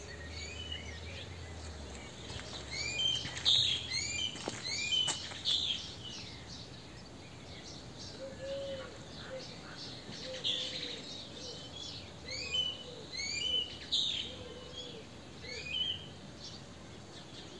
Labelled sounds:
Spotless Starling (Sturnus unicolor)
- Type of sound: song
- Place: Cuenca Alta del Manzanares (near Soto del Real), Madrid, Comunidad de Madrid, Spain
- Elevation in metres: 950
- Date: 2020-05-25 11:11